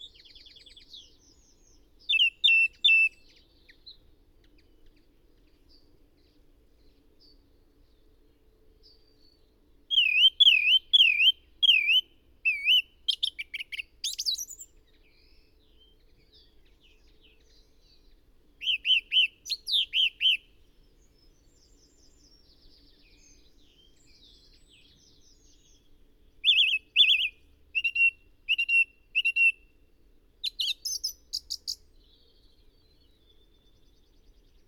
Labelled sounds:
Song Thrush (Turdus philomelos)
- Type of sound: song